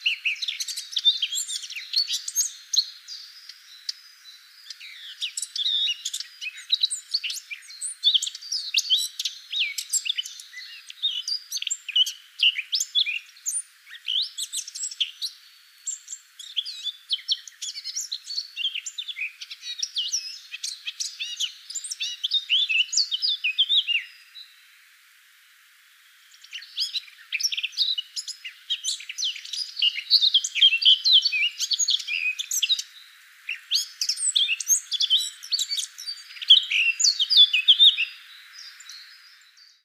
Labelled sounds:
Eurasian Blackcap (Sylvia atricapilla)